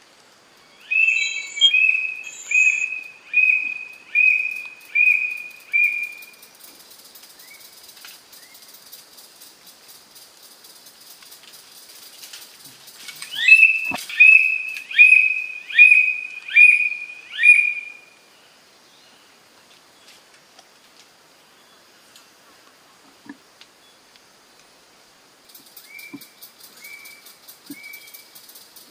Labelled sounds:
Uniform Woodcreeper (Hylexetastes uniformis)
- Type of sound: song
- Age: adult
- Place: Sinop, Cascalheiras - Mato Grosso, Brazil
- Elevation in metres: 340
- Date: 2022-09-18 16:41
- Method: in the hand